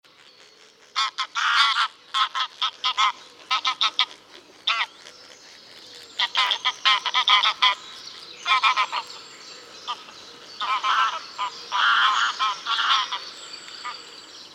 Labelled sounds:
Greylag Goose (Anser anser)
- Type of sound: flight call
- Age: adult
- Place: Retie, Antwerpen, Vlaanderen, Belgium
- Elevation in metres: 20
- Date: 2020-05-04 06:55